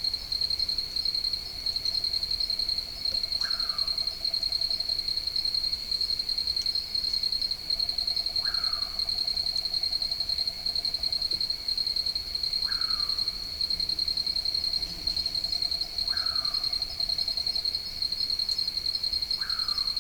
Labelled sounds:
Ocellated Poorwill (Nyctiphrynus ocellatus)
- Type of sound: song